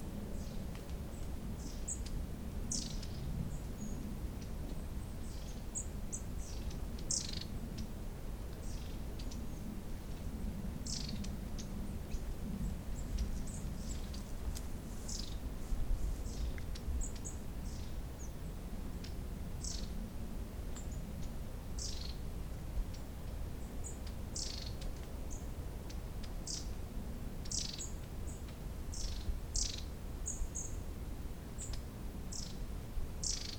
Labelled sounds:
Long-tailed Tit (Aegithalos caudatus)
- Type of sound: call